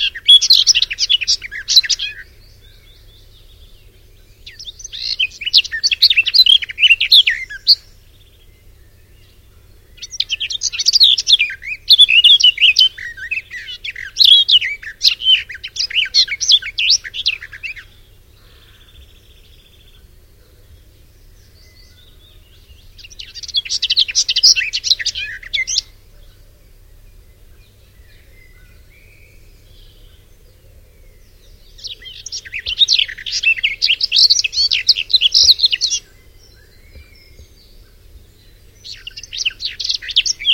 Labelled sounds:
Garden Warbler (Sylvia borin)
- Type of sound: song